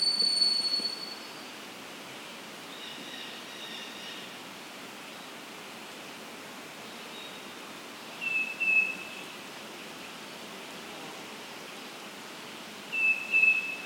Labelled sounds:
Broad-winged Hawk (Buteo platypterus)
- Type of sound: call